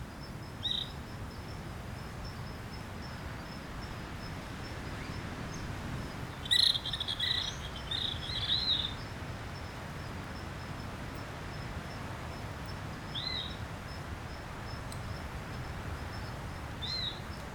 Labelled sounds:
Cliff Flycatcher (Hirundinea ferruginea)
- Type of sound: call, song
- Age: adult
- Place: São Sebastião, Praia da Juréia São Paulo-SP Brasil, Brazil
- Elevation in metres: 10
- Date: 2022-09-27 12:49
- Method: in the hand